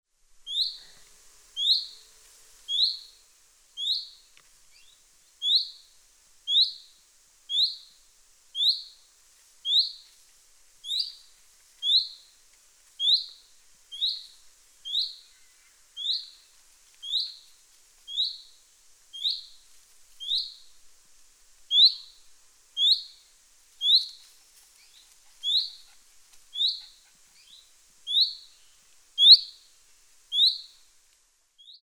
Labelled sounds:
Common Chiffchaff (Phylloscopus collybita)
- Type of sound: call
- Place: Riel, Goirle, Noord-Brabant, Netherlands
- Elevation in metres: 20
- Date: 2019-07-21 11:00